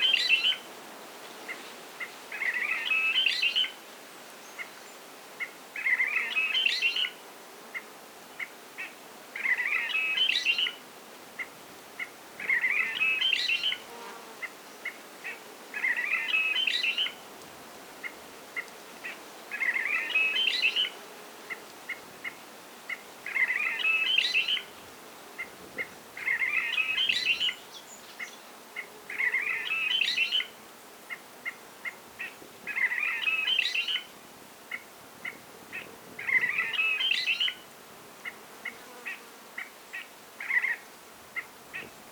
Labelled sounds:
Reunion Bulbul (Hypsipetes borbonicus)
- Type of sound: song